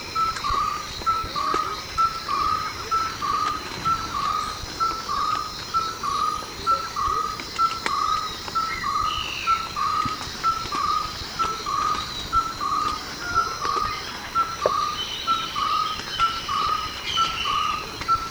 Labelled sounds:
Chestnut-headed Crake (Rufirallus castaneiceps)
- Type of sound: song